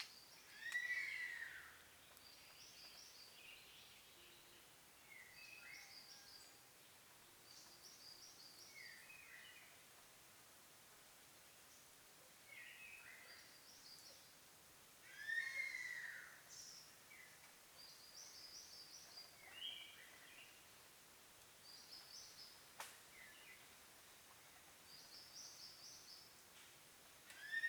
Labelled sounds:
Crested Serpent Eagle (Spilornis cheela)
- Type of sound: song
- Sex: male
- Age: adult
- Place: Protection forest, five point count on forest interior, Laos university demostration forest, Vientiane Prefecture, Laos
- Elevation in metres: 340
- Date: 2018-11-18 07:00
- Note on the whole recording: Better and longer cut of the same individual as XC530269